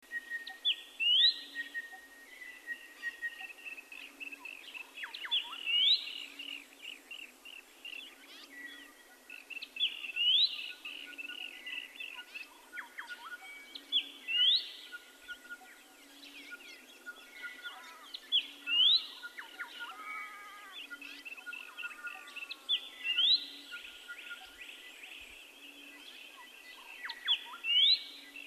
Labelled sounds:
Southern Scrub Robin (Drymodes brunneopygia)
- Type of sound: call
- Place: Gluepot, SA, Australia
- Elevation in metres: 75
- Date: 2009-10-31